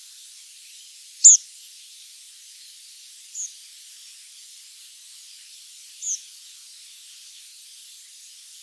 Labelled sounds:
Tree Pipit (Anthus trivialis)
- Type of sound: flight call
- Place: Grabels, Hérault, Occitanie, France
- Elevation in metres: 60
- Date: 2017-04-06 07:30